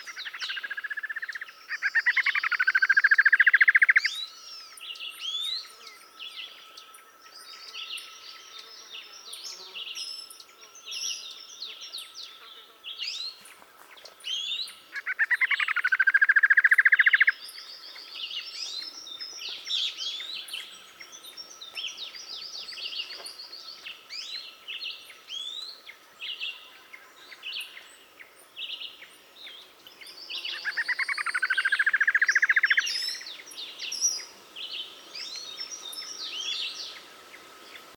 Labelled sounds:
Pectoral Antwren (Herpsilochmus pectoralis)
- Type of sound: song